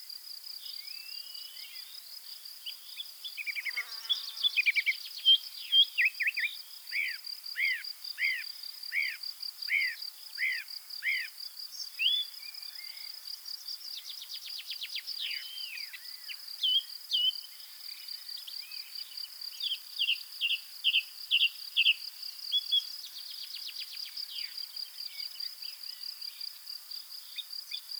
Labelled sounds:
Song Thrush (Turdus philomelos)
- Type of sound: song